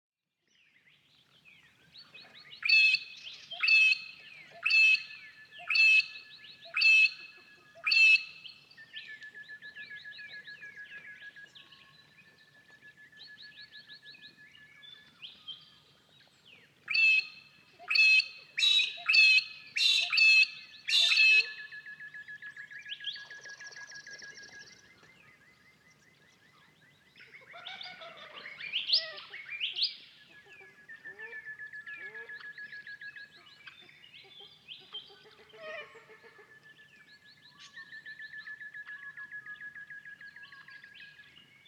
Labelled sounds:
Magpie-lark (Grallina cyanoleuca)
- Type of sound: song
- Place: Mount Wood Homestead area, Sturt NP, New South Wales, Australia
- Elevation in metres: 130
- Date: 2020-08-28 07:30